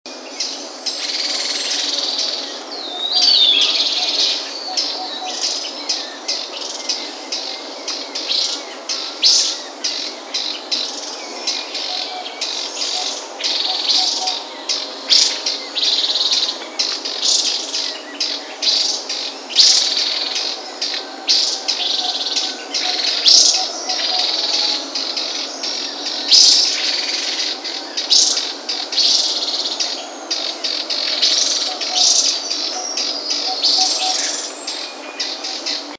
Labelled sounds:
Grey-throated Babbler (Stachyris nigriceps)
- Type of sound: alarm call
- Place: Sumatra, Gunung Kerinci, Indonesia
- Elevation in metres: 2200
- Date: 2018-07-05 08:30